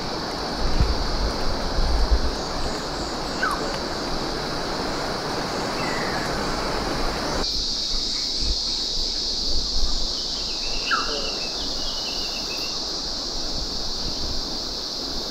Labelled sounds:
Giant Coua (Coua gigas)
- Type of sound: song